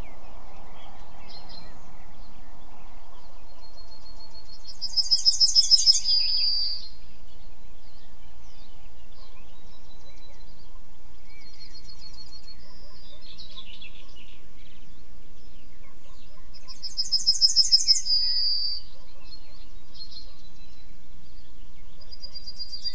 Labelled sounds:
Yellowhammer (Emberiza citrinella)
- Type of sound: song